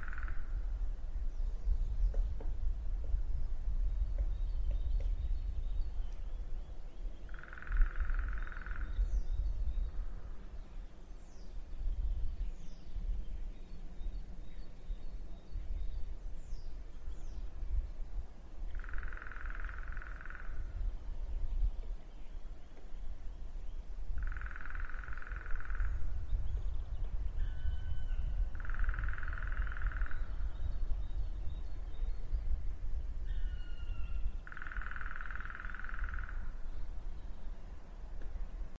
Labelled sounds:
Lesser Spotted Woodpecker (Dryobates minor)
- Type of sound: drumming